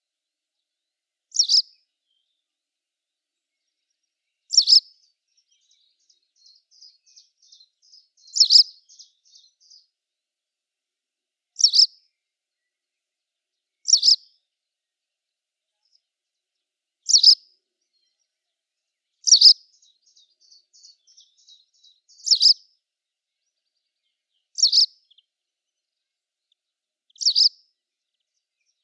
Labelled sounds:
White Wagtail (Motacilla alba)
- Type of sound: call